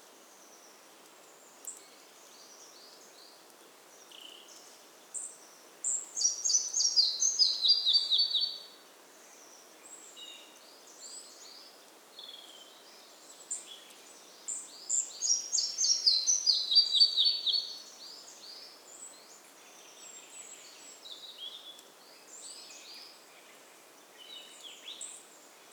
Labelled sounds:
Red-breasted Flycatcher (Ficedula parva)
- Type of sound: song